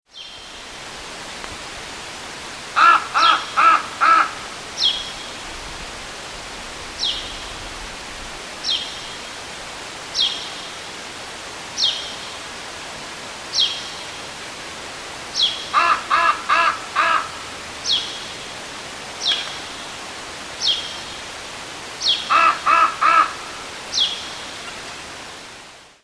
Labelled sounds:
Northern Raven (Corvus corax)
- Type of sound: call
- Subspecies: tingitanus
- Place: Barranco de Rio Cabras, Fuerteventura, Spain
- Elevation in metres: 60
- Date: 2008-03-05 10:30